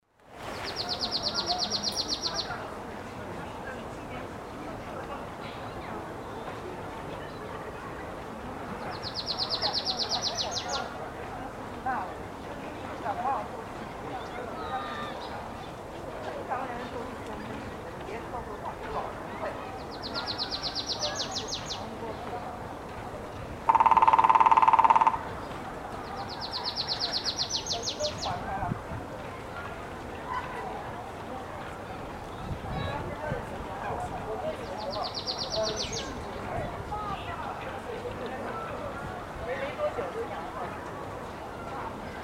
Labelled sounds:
Grey-headed Woodpecker (Picus canus)
- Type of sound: drumming, song
- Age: adult
- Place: Beijing, Bei Jing Shi, China
- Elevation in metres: 50
- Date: 2023-02-10 13:36